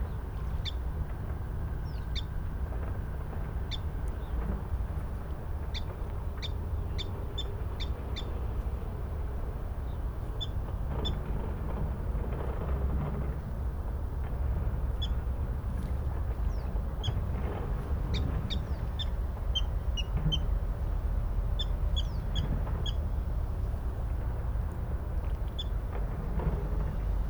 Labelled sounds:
Water Rail (Rallus aquaticus)
- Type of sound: call